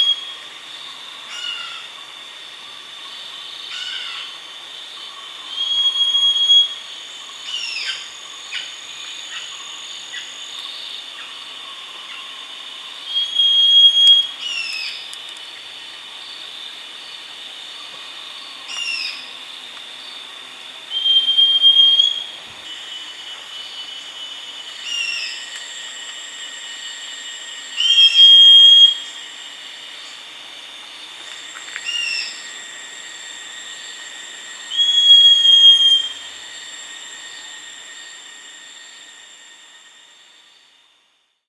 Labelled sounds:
Green Cochoa (Cochoa viridis)
- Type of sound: song